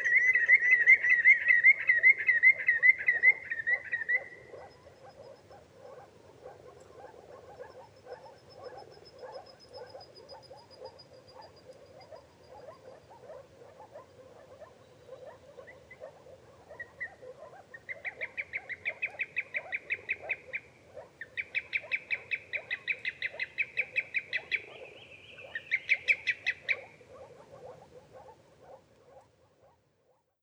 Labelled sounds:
Common Greenshank (Tringa nebularia)
- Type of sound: song